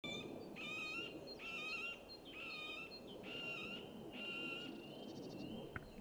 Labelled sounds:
Middle Spotted Woodpecker (Dendrocoptes medius)
- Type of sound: song
- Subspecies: medius
- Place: Buda Hills, Budapest, Hungary
- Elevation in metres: 480
- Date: 2019-03-28 11:00
- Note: Meowing, kweeking, song. Sex of bird unclear. In mixed, mainly broad-leaved woodland of oaks, beech, hornbeam, cherry. Noise from an air-plane passing high overhead. Recording not edited in any way